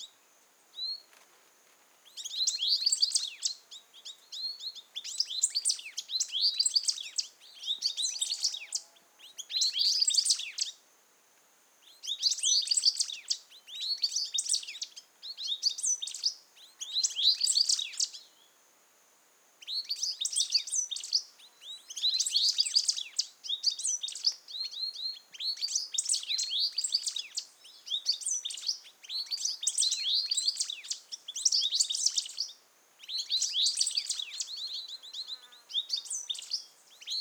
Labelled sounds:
Plumbeous Euphonia (Euphonia plumbea)